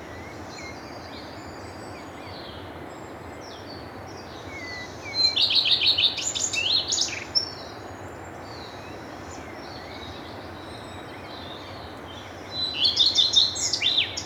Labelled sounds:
Common Redstart (Phoenicurus phoenicurus)
- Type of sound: song